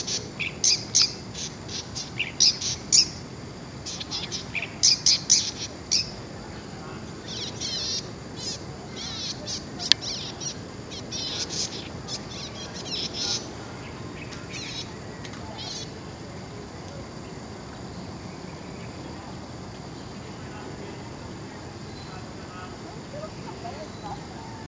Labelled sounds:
Golden-headed Cisticola (Cisticola exilis)
- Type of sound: song